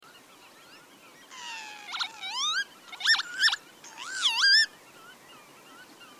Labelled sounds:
Northern Lapwing (Vanellus vanellus)
- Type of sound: song
- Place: Eempolder, Netherlands
- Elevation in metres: 0
- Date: 2004-04-17 12:00
- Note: Song of male in display flight in breeding area